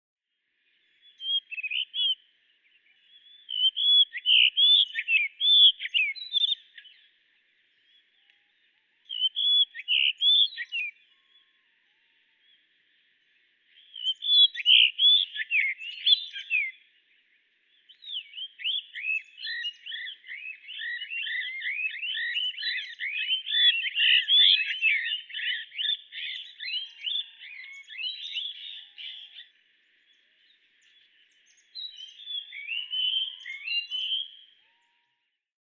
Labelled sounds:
Blue-capped Rock Thrush (Monticola cinclorhyncha)
- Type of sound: song
- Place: Pangot, Uttarakhand, India
- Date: 2019-04-12 18:00